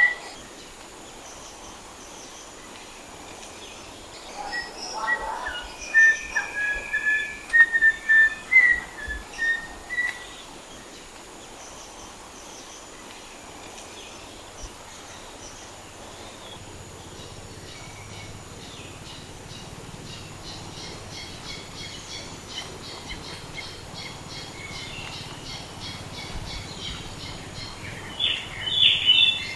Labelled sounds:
Cinnamon-tailed Fantail (Rhipidura fuscorufa)
- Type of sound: song